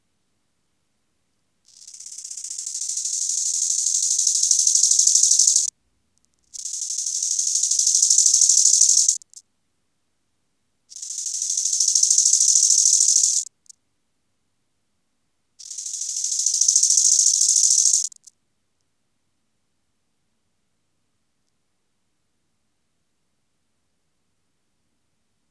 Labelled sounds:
Chorthippus biguttulus
- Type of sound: calling song
- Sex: male
- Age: adult
- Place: St. Philipsland, Netherlands
- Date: 1992-09-09
- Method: studio recording
- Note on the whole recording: 0.00(3x)+1.50(4x)+2.34(4x) traag